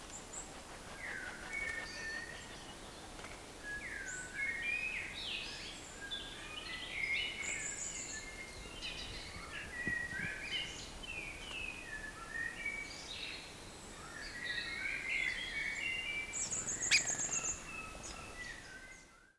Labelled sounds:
Common Chaffinch (Fringilla coelebs)
- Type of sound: call